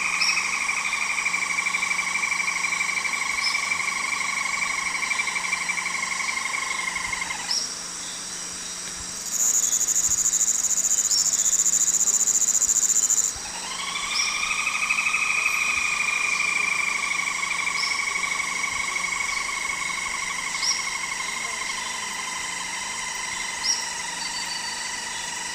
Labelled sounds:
Black-banded Crake (Laterallus fasciatus)
- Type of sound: song